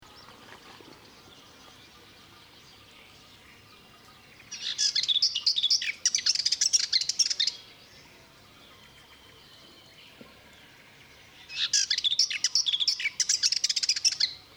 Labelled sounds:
Eastern Subalpine Warbler (Curruca cantillans)
- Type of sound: song
- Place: Lesbos Prefecture (near Mithymna), North Aegean, Egeo, Greece
- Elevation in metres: 30
- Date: 2014-05-10 10:00